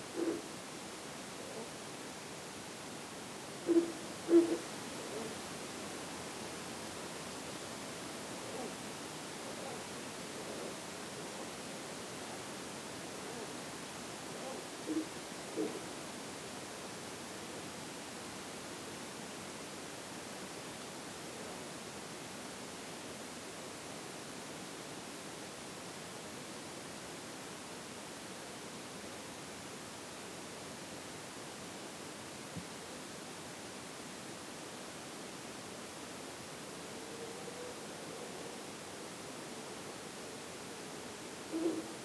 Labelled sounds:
Ural Owl (Strix uralensis)